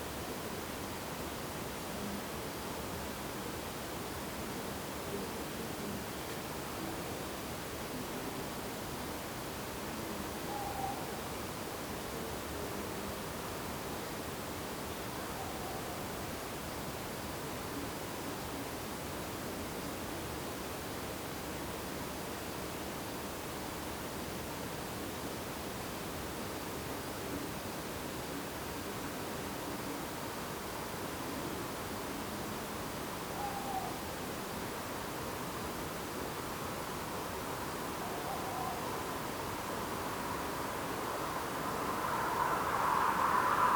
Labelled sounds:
Tawny Owl (Strix aluco)
- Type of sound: song